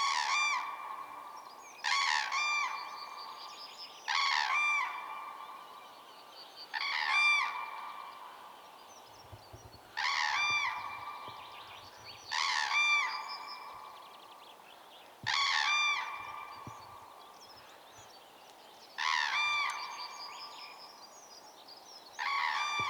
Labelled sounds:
Common Crane (Grus grus)